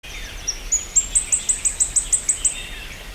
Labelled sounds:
Plain Flowerpecker (Dicaeum minullum)
- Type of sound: song
- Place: Hong Kong, China
- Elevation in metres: 200
- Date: 2020-03-07 09:30